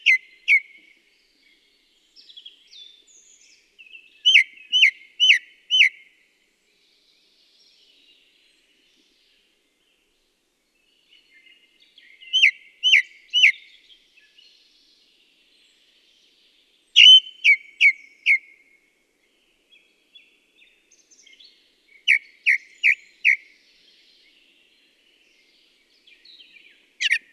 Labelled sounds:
Ring Ouzel (Turdus torquatus)
- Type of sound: song